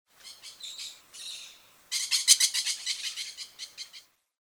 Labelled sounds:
Maroon-bellied Parakeet (Pyrrhura frontalis)
- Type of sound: call
- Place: Parque Nacional Itatiaia (Hotel Simon), Rio de Janeiro, Brazil
- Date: 2004-02-24